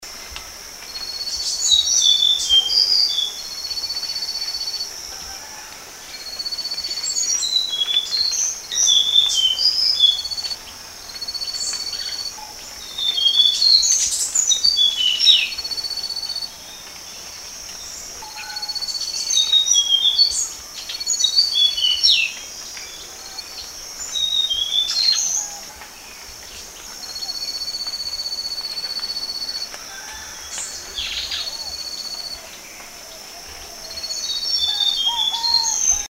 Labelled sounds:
Pale-chinned Blue Flycatcher (Cyornis poliogenys)
- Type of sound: song
- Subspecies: poliogenys
- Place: Tea plantation, Golaghat, Assam, India
- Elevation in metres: 80
- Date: 2012-11-25 14:30